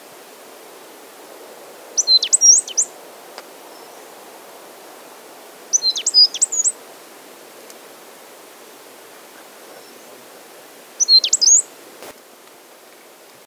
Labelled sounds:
Red-collared Myzomela (Myzomela rosenbergii)
- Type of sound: song